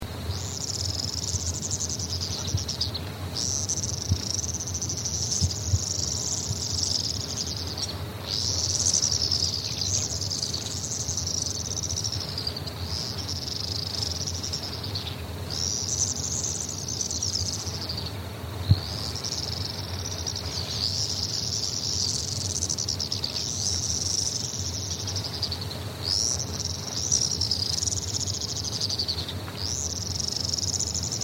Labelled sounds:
White-tipped Swift (Aeronautes montivagus)
- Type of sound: call
- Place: Cerro Bufete, Chuquisaca, Bolivia
- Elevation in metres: 1500
- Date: 1992-03-21 10:00
- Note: A swirling flock of at least 25